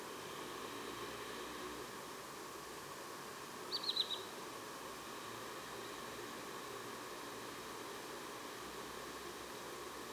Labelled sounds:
Wood Sandpiper (Tringa glareola)
- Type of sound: nocturnal flight call
- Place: Premià de Mar, Spain
- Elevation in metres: 0
- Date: 2023-03-18 23:30